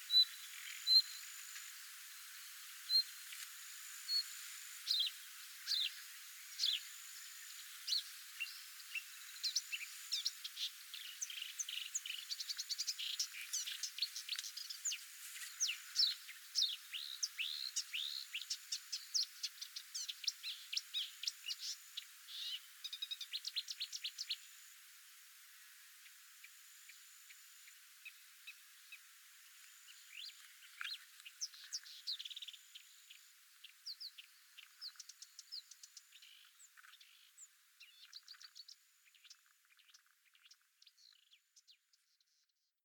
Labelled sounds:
Marsh Warbler (Acrocephalus palustris)
- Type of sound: song